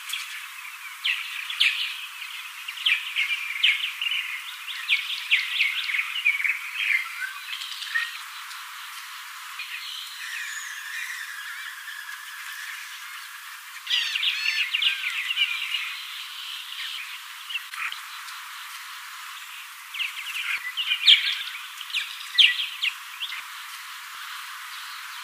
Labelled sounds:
Purple Martin (Progne subis)
- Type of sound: call, flight call
- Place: North Myrtle Beach, Horry, South Carolina, United States
- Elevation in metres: 0
- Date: 2013-04-11 08:30
- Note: Some birds nesting on artificial martin houses